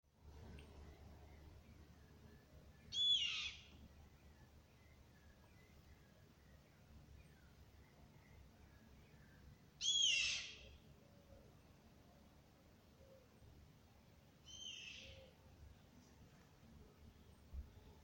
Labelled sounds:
Yellow-headed Caracara (Milvago chimachima)
- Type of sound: song
- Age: adult
- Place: Colón, Departamento Colón, Entre Ríos, Argentina
- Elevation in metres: 10
- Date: 2018-10-15 17:00